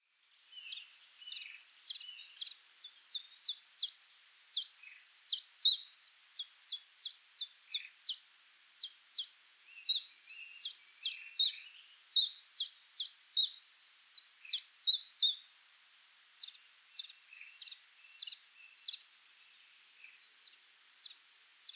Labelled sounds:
Common Chiffchaff (Phylloscopus collybita)
- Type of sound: song
- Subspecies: collybita
- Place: Trou de Bra, Lierneux, Liège, Belgium
- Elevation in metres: 320
- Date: 2022-07-06 20:00